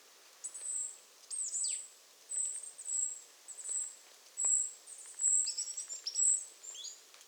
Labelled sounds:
Eurasian Treecreeper (Certhia familiaris)
- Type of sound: call
- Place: Saint-Pierre, Jura, Bourgogne-Franche-Comté, France
- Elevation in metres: 900
- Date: 2022-03-08 16:30